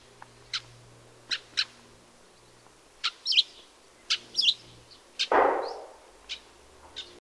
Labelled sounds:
Eurasian Tree Sparrow (Passer montanus)
- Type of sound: flight call
- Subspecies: montanus
- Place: Werbeliner See, Sachsen, Germany
- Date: 2017-09-22